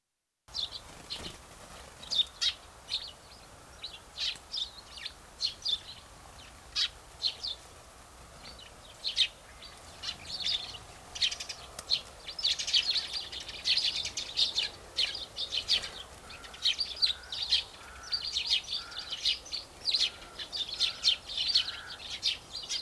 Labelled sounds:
Eurasian Tree Sparrow (Passer montanus)
- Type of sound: call
- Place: Ryedale District (near West Lutton), North Yorkshire, England, United Kingdom
- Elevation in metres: 100
- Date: 2013-12-02 08:10